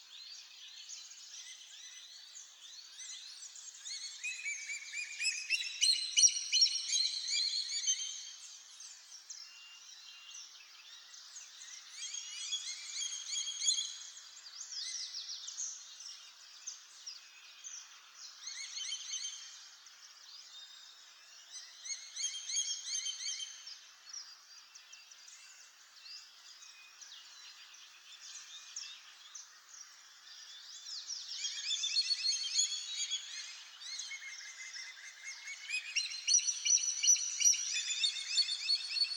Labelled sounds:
Common Black Hawk (Buteogallus anthracinus)
- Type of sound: song